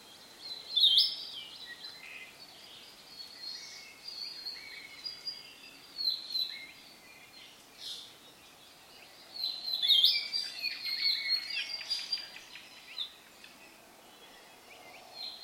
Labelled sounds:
Akiapolaau (Hemignathus wilsoni)
- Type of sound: call